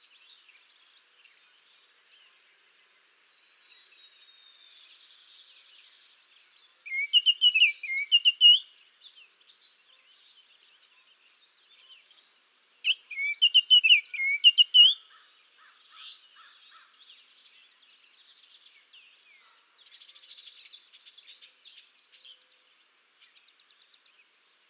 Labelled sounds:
Baltimore Oriole (Icterus galbula)
- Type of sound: song